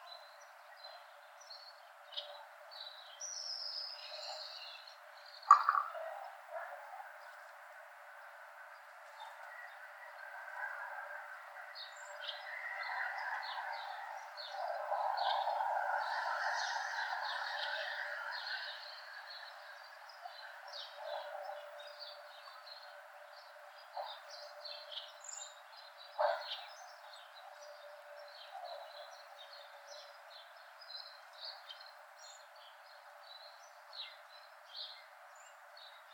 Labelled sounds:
Eurasian Tree Sparrow (Passer montanus)
- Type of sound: song